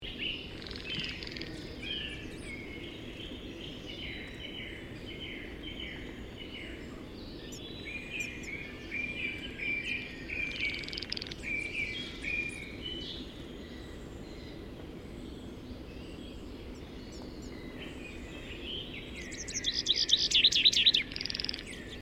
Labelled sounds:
Common Chaffinch (Fringilla coelebs)
- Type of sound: call, call before copulation
- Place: Tg. Mures, Transylvania, Romania
- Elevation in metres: 450
- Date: 2009-05-20 16:37